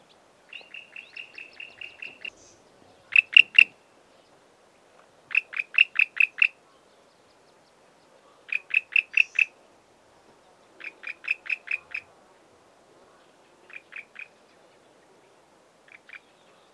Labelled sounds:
Bar-throated Apalis (Apalis thoracica)
- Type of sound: call
- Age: adult
- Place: Aberdeen Plain (near Noagashoogte), Western District, Eastern Cape, South Africa
- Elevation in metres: 460
- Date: 2022-05-08 09:00
- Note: Two birds heard calling whilst foraging in bushes on a warm, calm winter's morning in the southern Karoo